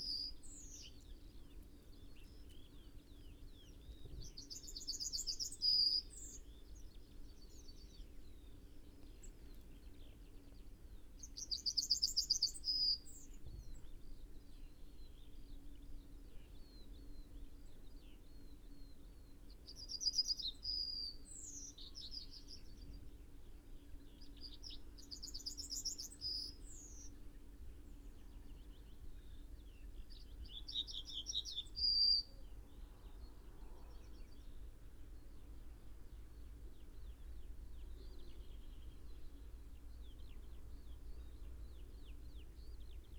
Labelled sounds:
Yellowhammer (Emberiza citrinella)
- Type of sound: song